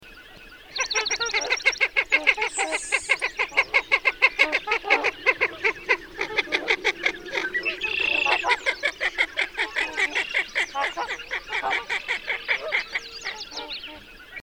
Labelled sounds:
Common Goldeneye (Bucephala clangula)
- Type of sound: call
- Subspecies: americana
- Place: Browns Lake, Beltrami Island State Forest, Lake of the Woods Co., Minnesota, United States
- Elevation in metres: 390
- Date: 2012-06-07 06:20
- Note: calls from the same two female plumaged birds as XC103590 as they flew back by me a few minutes after being flushed